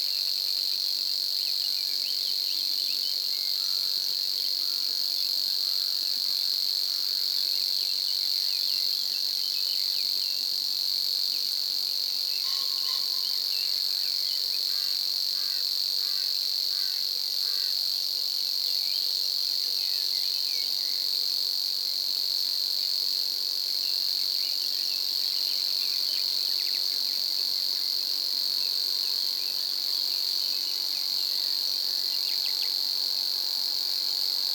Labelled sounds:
Savi's Warbler (Locustella luscinioides)